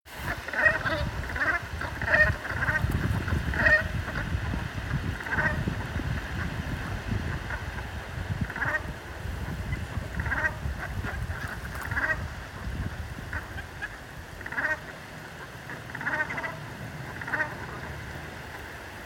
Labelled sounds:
Brant Goose (Branta bernicla)
- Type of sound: call
- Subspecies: nigricans
- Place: Pt Hudson, Port Townsend, Jefferson County, Washington, United States
- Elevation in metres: 0
- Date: 2021-03-25 19:00
- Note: group of 225 birds feeding along shoreline